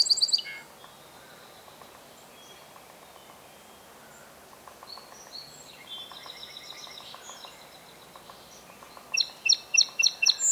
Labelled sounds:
Song Sparrow (Melospiza melodia)
- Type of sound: song